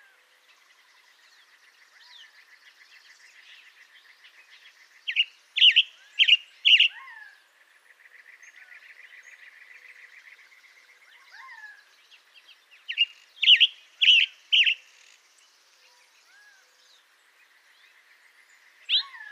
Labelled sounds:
Western Tanager (Piranga ludoviciana)
- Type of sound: song